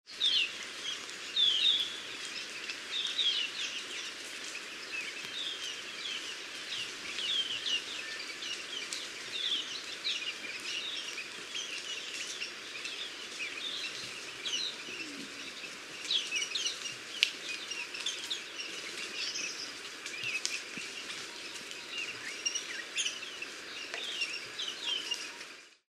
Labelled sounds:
Cape White-eye (Zosterops virens)
- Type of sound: call
- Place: Kurisa Moya, Tzaneen, Limpopo, South Africa
- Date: 2013-02-06 06:00